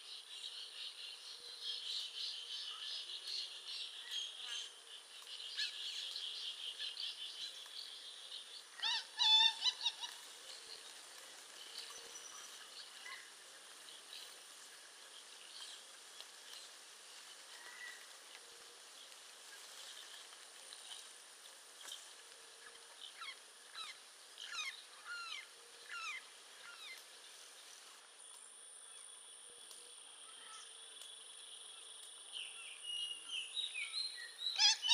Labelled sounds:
Guira Cuckoo (Guira guira)